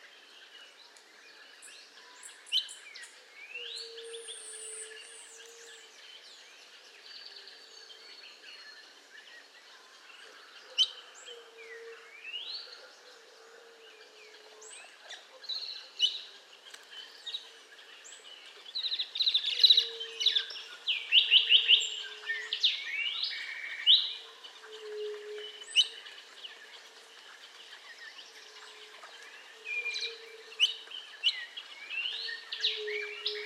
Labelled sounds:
Streak-backed Oriole (Icterus pustulatus)